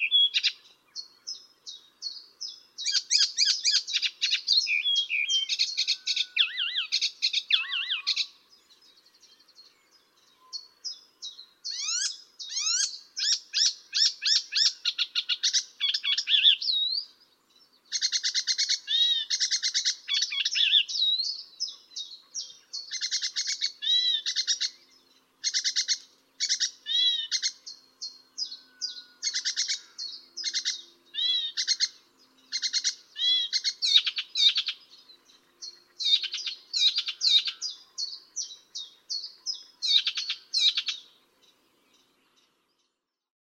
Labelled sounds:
Icterine Warbler (Hippolais icterina)
- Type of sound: song